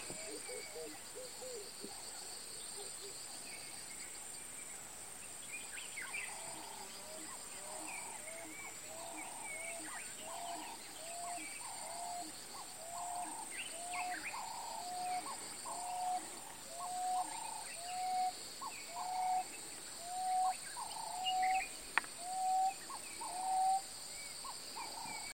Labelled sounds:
Red-chested Flufftail (Sarothrura rufa)
- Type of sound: call
- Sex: male
- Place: Choma, Southern, Zambia
- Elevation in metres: 1400
- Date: 2015-02-02 16:30
- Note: Calls of male given from dense reedbeds